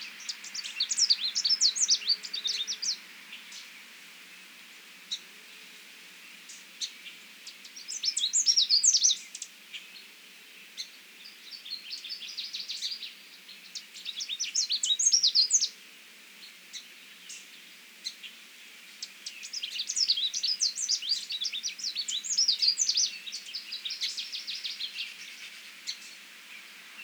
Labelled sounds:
Canada Warbler (Cardellina canadensis)